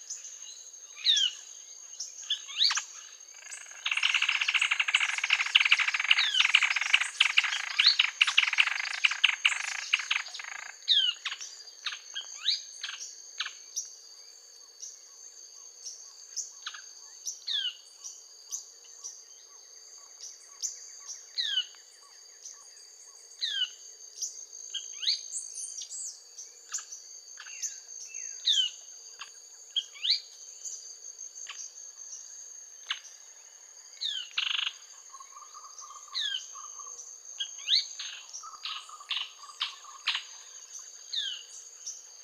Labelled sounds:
Plain Softtail (Thripophaga fusciceps)